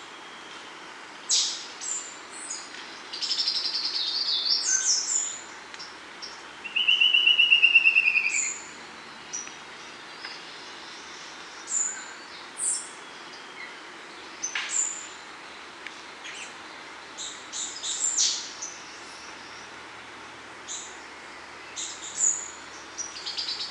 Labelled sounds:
Rufous-backed Antvireo (Dysithamnus xanthopterus)
- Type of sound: song